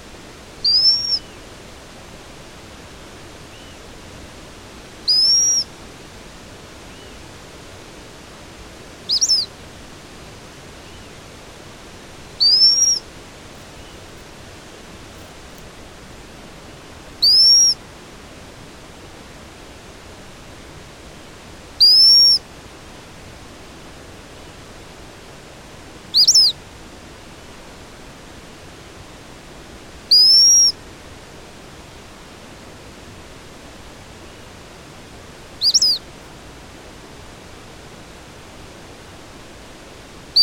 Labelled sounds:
Patagonian Tyrant (Colorhamphus parvirostris)
- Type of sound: song